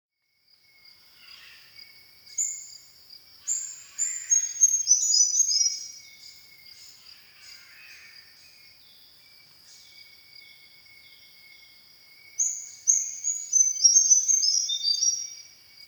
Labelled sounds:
Rufous Fantail (Rhipidura rufifrons)
- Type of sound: song
- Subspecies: intermedia
- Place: Paluma Range National Park, Queensland, Australia
- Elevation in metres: 900
- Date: 2022-02-10 17:30